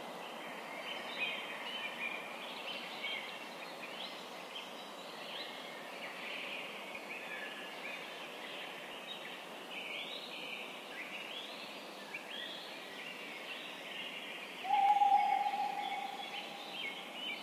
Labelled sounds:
Tawny Owl (Strix aluco)
- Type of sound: song